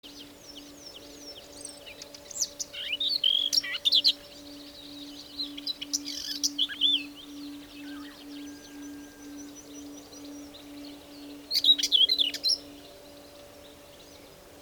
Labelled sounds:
Common Whitethroat (Curruca communis)
- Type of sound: song
- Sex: male
- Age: adult
- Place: Novoe Arlanovo, Yalchiksky District, Chuvashia Republic, Russian Federation
- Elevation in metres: 130
- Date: 2023-06-18 05:00